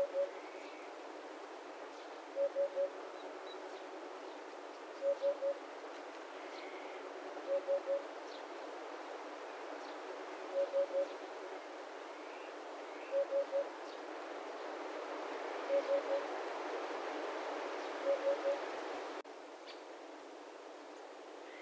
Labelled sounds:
Eurasian Hoopoe (Upupa epops)
- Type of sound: song